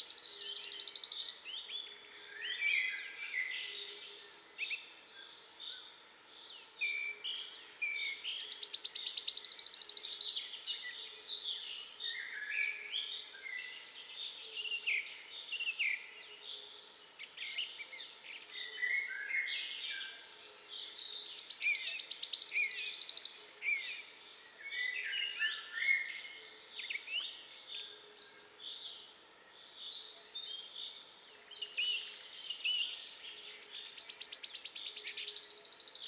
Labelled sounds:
Wood Warbler (Phylloscopus sibilatrix)
- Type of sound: song